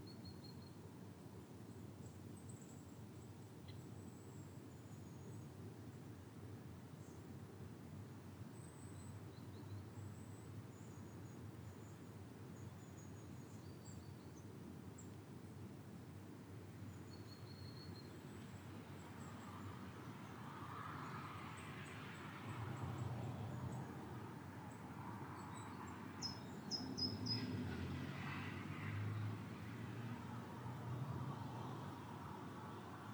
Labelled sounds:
Eurasian Blue Tit (Cyanistes caeruleus)
- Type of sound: call